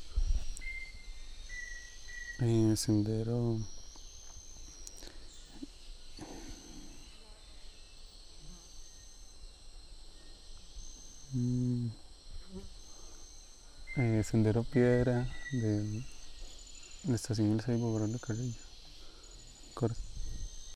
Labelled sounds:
Black-faced Antthrush (Formicarius analis)
- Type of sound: song